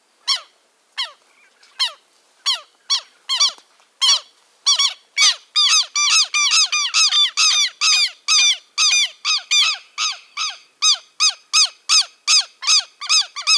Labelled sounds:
Southern Lapwing (Vanellus chilensis)
- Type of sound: call